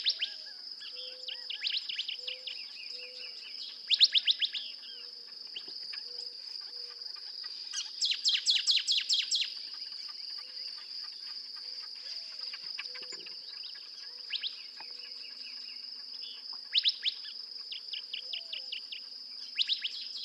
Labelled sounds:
Canyon Towhee (Melozone fusca)
- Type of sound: song